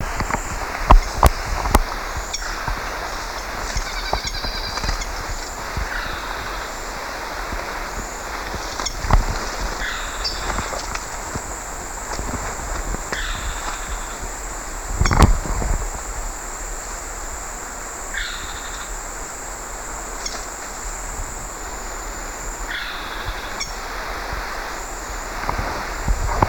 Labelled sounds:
Grass-green Tanager (Chlorornis riefferii)
- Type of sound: call
- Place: Tandayapa Valley, Pichincha, Ecuador
- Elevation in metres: 2200
- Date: 1996-11-23